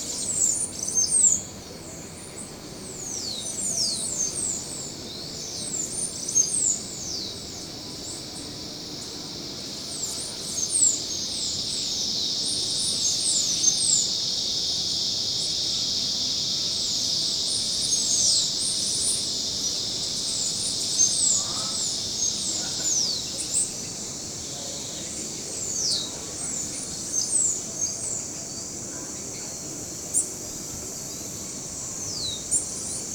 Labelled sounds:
Bananaquit (Coereba flaveola)
- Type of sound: song